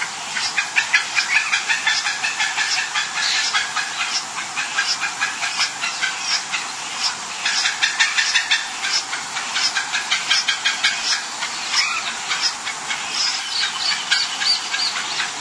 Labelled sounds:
Grey-cowled Wood Rail (Aramides cajaneus)
- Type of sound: call